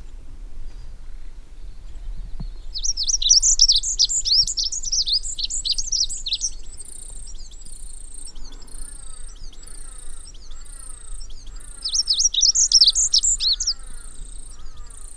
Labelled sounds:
Olive-backed Pipit (Anthus hodgsoni)
- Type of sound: song